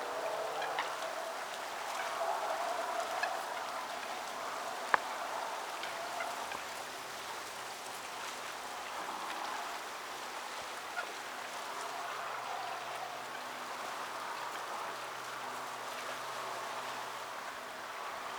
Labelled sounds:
American Coot (Fulica americana)
- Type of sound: call